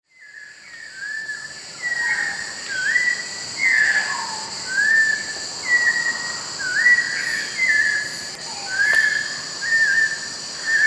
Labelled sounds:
White-necked Thrush (Turdus albicollis)
- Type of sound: song
- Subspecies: spodiolaemus
- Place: Orellana: Laguna Añangu ('Napo Wildlife Center'), s-bank Río Napo, Ecuador
- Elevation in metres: 230
- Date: 1996-01-28